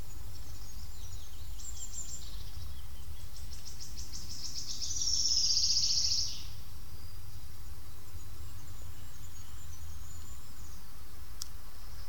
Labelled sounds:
Wood Warbler (Phylloscopus sibilatrix)